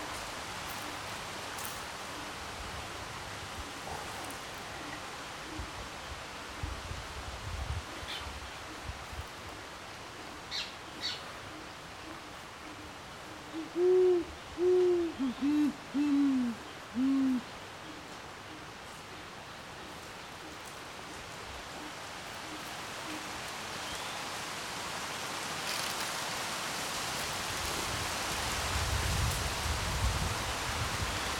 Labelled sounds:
Great Horned Owl (Bubo virginianus)
- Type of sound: song